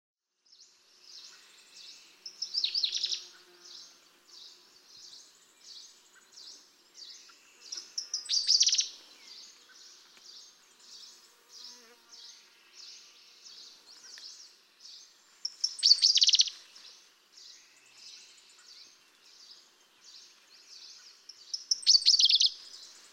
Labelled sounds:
Yellow-streaked Warbler (Phylloscopus armandii)
- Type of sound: song
- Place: Beishan National Forest Park, Qinghai, China
- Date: 2019-07-07 07:30